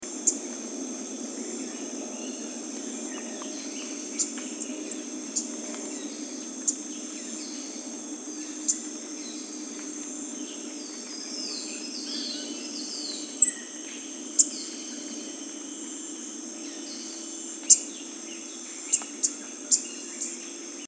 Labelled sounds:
Orange-bellied Flowerpecker (Dicaeum trigonostigma)
- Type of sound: call, flight call
- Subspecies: trigonostigma
- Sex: male
- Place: Johor, Panti Forest Reserve, Bunker Trail, c.1km, Malaysia
- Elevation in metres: 30
- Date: 2012-12-03 08:30
- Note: The last couple of calls are made as it flew off